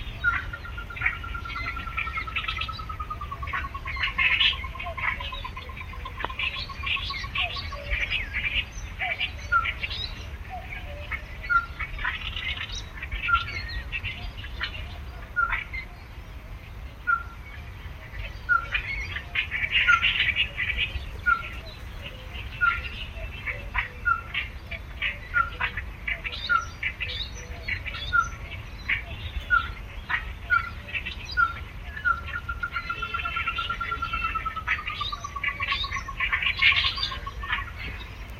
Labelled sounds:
Ruddy-breasted Crake (Zapornia fusca)